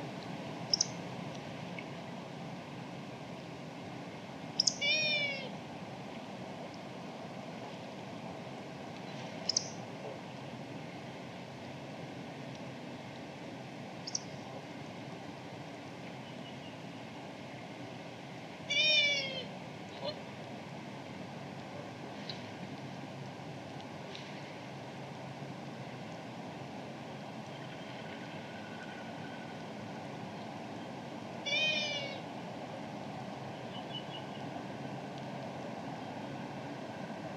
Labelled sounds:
Long-eared Owl (Asio otus)
- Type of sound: song